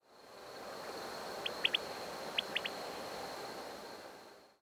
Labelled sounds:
Common Quail (Coturnix coturnix)
- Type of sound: nocturnal flight call
- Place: Tarnos, Landes, Nouvelle-Aquitaine, France
- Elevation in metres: 40
- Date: 2021-05-09 02:16